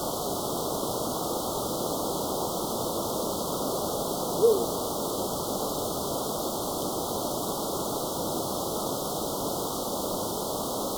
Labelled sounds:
African Wood Owl (Strix woodfordii)
- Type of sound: song